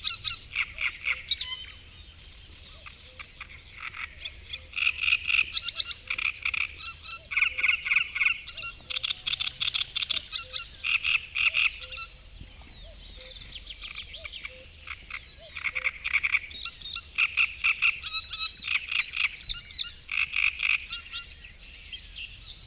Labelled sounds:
Marsh Frog (Pelophylax ridibundus)
- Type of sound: advertisement call